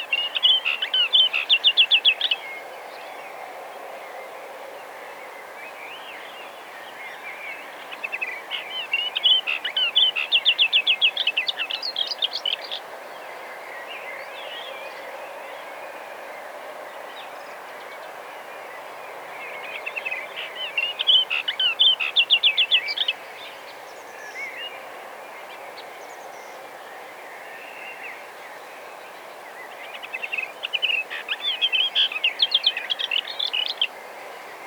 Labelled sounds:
Booted Warbler (Iduna caligata)
- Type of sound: song